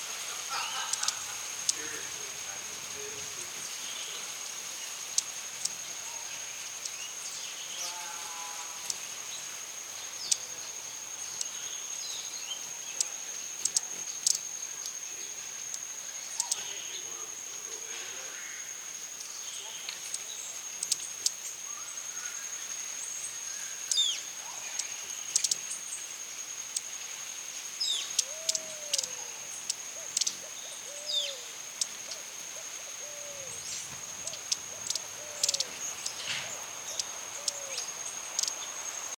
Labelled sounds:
Violet-headed Hummingbird (Klais guimeti)
- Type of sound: call